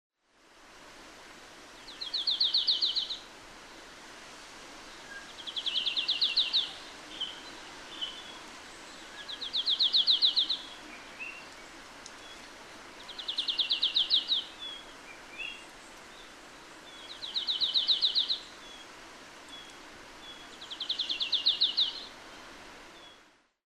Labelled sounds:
Rand's Warbler (Randia pseudozosterops)
- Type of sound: song
- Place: Bemanevika, Mahajanga, Madagascar
- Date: 2012-10-07 06:00